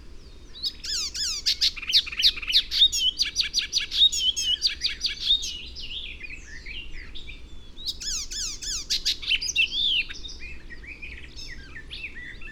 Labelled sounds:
Icterine Warbler (Hippolais icterina)
- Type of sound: song